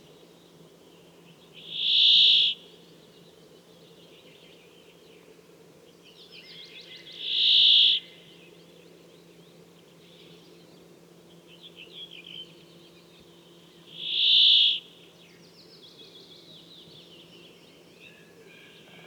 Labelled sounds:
Brambling (Fringilla montifringilla)
- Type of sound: song
- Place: Kuusamo, Koillismaa, Northern Ostrobothnia, Finland
- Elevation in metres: 320
- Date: 2008-06-04 05:06